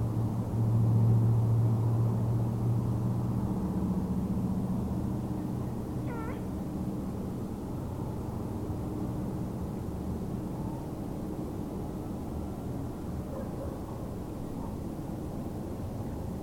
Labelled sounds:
Great Horned Owl (Bubo virginianus)
- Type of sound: call